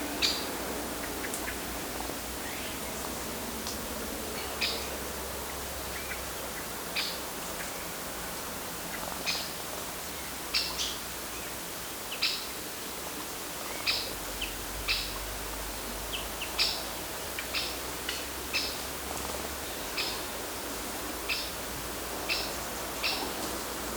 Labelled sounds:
Great Spotted Woodpecker (Dendrocopos major)
- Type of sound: call
- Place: Santiago (near Tavira), Tavira, Faro, Portugal
- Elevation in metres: 10
- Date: 2019-01-16 10:33